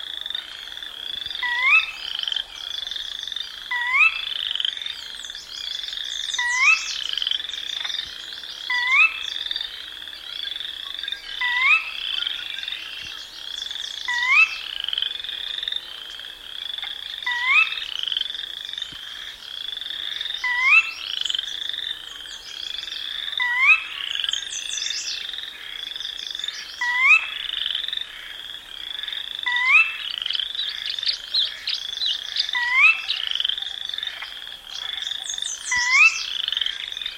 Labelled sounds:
Sora (Porzana carolina)